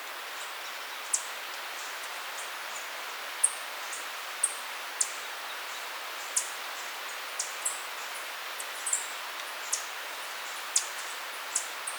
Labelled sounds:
Multicolored Tanager (Chlorochrysa nitidissima)
- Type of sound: song
- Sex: male
- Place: Bremen-Quebrada Guaguas, Vereda Cruces, Filandia, Quindío, Colombia
- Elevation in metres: 1910
- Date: 2008-01-12 10:20
- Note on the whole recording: One male foraging in branches. ID accurancy: 100%. Habitat: Subcanopy of Low Montane humid forest. Code: OHM019B_2001 Chlorochrysa nitidissima. Equipment: Marantz PMD 222 with Sennheiser ME 66, TDK 60 SA-II